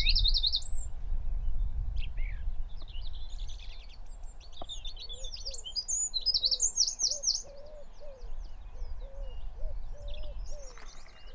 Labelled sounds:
Willow Warbler (Phylloscopus trochilus)
- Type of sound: song